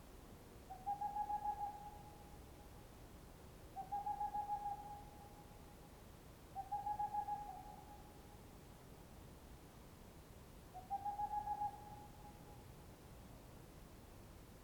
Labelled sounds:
Boreal Owl (Aegolius funereus)
- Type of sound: song